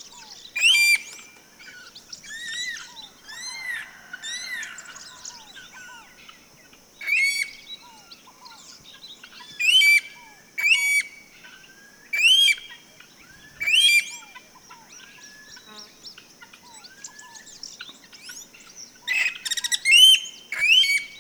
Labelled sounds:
Guira Cuckoo (Guira guira)
- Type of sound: alarme